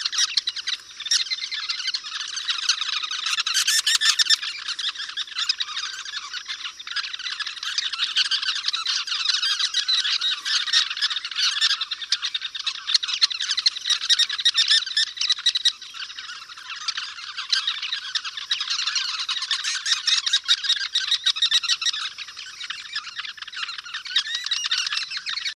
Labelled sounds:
Sociable Weaver (Philetairus socius)
- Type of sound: call